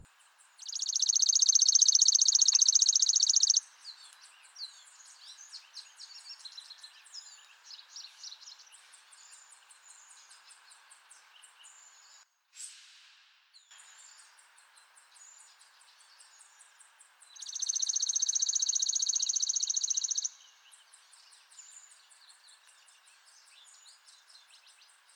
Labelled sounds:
Chipping Sparrow (Spizella passerina)
- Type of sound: song
- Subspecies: mexicana
- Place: Parque Estatal Sierra Morelos, Toluca de Lerdo, Toluca, Estado de México, Mexico
- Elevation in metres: 2700
- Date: 2022-07-12 07:14